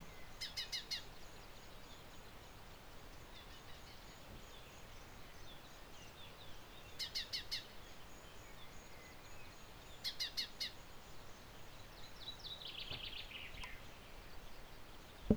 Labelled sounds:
Common Chaffinch (Fringilla coelebs)
- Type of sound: call, song
- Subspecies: moreletti
- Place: Rocha dos Bordões, Lajes das Flores, Açores, Portugal
- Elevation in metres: 300
- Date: 2023-05-18 11:41